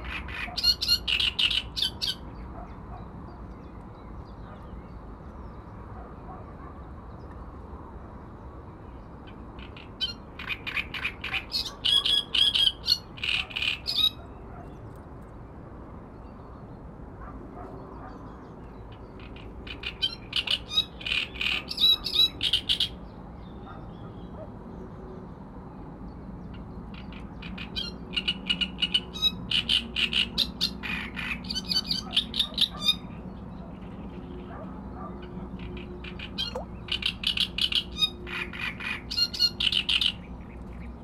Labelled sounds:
Great Reed Warbler (Acrocephalus arundinaceus)
- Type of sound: call